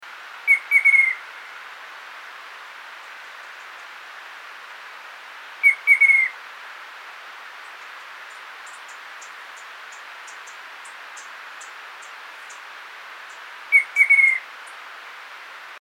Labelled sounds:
Equatorial Antpitta (Grallaria saturata)
- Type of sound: song
- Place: Cerro Toledo, Podocarpus NP, Loja, Ecuador
- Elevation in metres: 3100
- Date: 2018-03-29